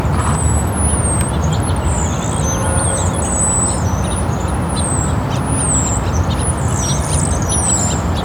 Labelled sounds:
Bronzed Cowbird (Molothrus aeneus)
- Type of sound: call
- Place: Universidad Michoacana university campus, Morelia, Mexico
- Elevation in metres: 1900
- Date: 2012-05-14 12:00